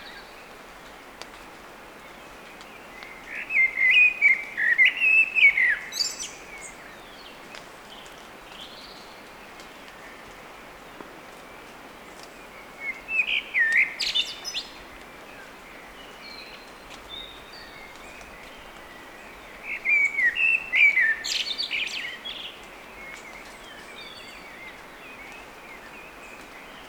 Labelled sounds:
Common Blackbird (Turdus merula)
- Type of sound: song